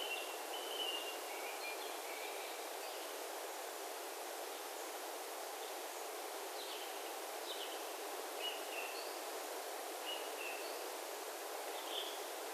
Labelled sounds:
Song Thrush (Turdus philomelos)